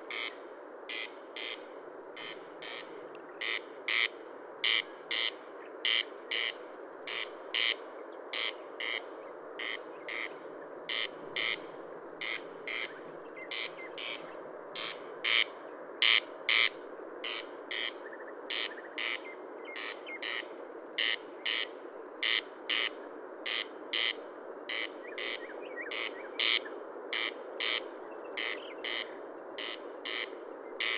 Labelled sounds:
Corn Crake (Crex crex)
- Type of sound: song